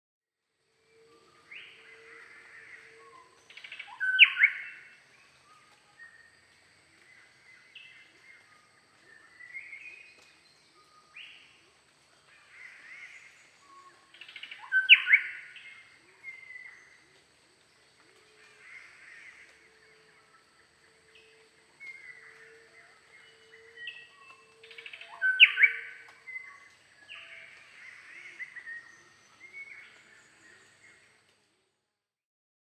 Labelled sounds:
Rufous Shrikethrush (Colluricincla rufogaster)
- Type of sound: song
- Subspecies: griseata
- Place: Julatten, Mareeba Shire, Queensland, Australia
- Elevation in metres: 460
- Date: 2020-01-14 08:30